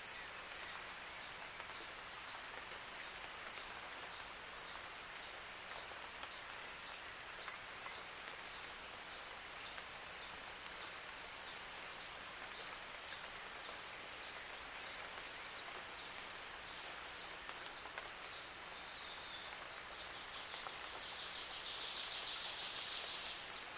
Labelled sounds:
Long-billed Hermit (Phaethornis longirostris)